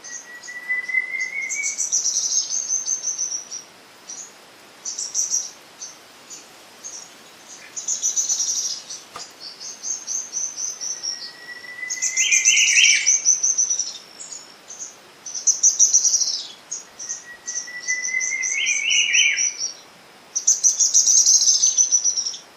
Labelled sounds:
Pallid Spinetail (Cranioleuca pallida)